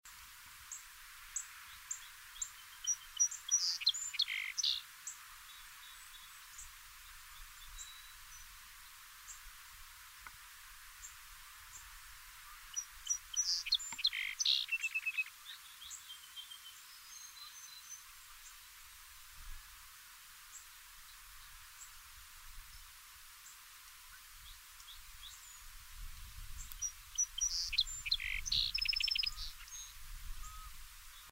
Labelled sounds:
Song Sparrow (Melospiza melodia)
- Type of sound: song
- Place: Hisle Park, United States
- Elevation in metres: 300
- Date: 2015-02-15